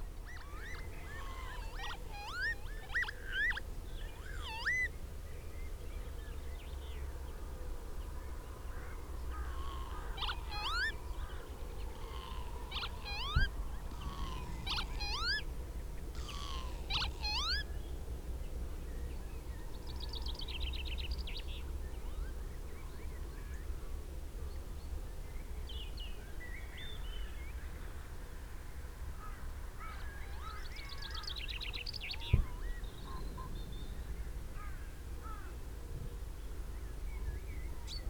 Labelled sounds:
Northern Lapwing (Vanellus vanellus)
- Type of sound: song